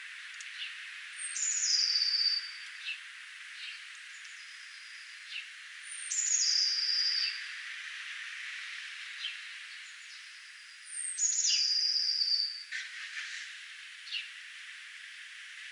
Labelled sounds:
Eurasian Blue Tit (Cyanistes caeruleus)
- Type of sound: song